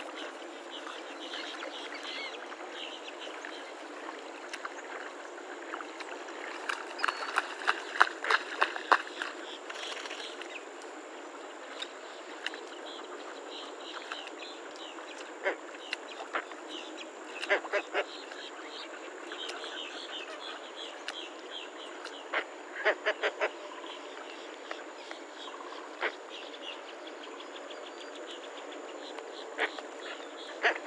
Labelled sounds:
Roseate Spoonbill (Platalea ajaja)
- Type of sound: call